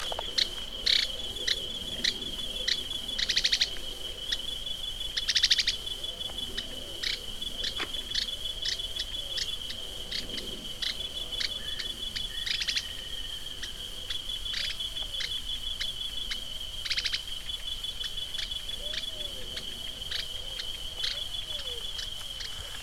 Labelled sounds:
Spix's Spinetail (Synallaxis spixi)
- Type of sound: call
- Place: Serra da Canastra, Minas Gerais, Brazil
- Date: 2004-08-01 06:30
- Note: ID certainty 100%. (Archiv. tape 328 side B track 36 seq. A)